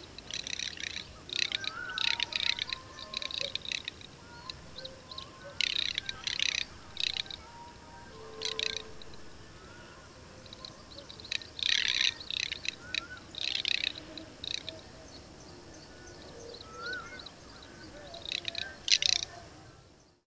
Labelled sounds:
Garganey (Spatula querquedula)
- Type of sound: call